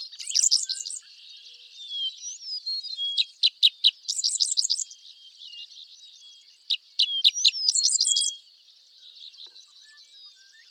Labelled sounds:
Dickcissel (Spiza americana)
- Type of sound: dawn song